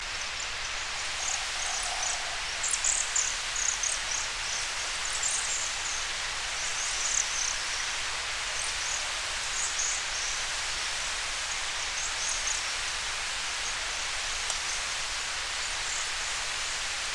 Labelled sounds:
Vaux's Swift (Chaetura vauxi)
- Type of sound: ID certainty 80%. (Archiv. tape 165 side A track 35 seq. A)